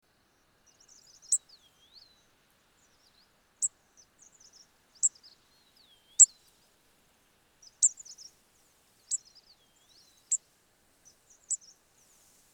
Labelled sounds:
Grey-sided Bush Warbler (Cettia brunnifrons)
- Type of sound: call
- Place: Sau Kharak, Uttarakhand, India
- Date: 2019-07-10 10:01